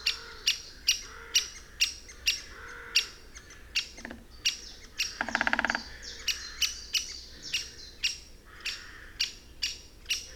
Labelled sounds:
Great Spotted Woodpecker (Dendrocopos major)